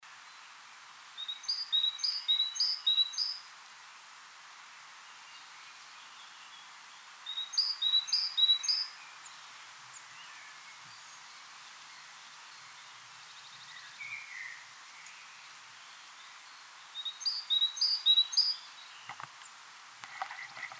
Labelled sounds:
Great Tit (Parus major)
- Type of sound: song
- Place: Bavaria (near Garmisch-Partenkirchen), Oberbayern, Bayern, Germany
- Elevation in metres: 800
- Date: 2017-05-18 17:00